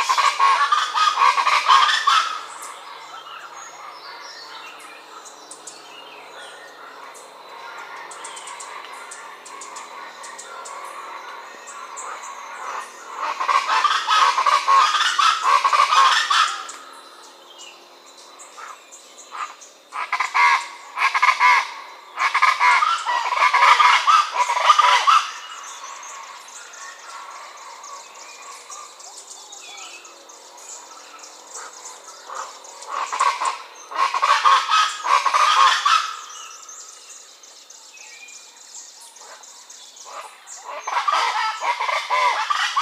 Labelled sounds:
Rufous-vented Chachalaca (Ortalis ruficauda)
- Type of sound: song